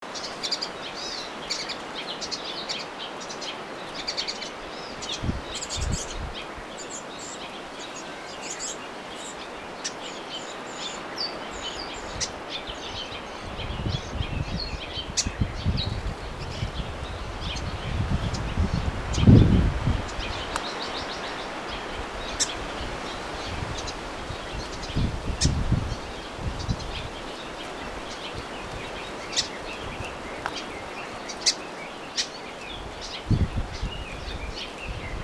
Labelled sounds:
Maui Alauahio (Paroreomyza montana)
- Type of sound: call
- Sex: male
- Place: Waikamoi Reserve, Haleakala, Maui Island, Hawaii, United States
- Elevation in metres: 1850
- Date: 2010-06-23